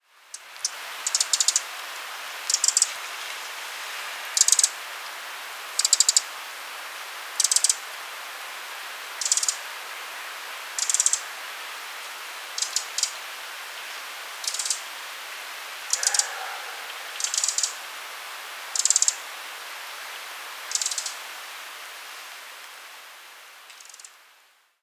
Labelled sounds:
Pacific Wren (Troglodytes pacificus)
- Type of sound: call
- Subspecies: pacificus
- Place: Salt Creek Recreation Area, Port Angeles, Clallam County, Washington, United States
- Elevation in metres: 10
- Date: 2022-09-18 07:30